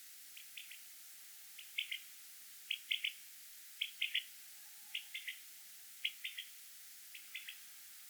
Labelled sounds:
Common Quail (Coturnix coturnix)
- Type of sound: nocturnal flight call
- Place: Arles centre - Elie Giraud, France
- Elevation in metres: 10
- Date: 2021-05-03 22:40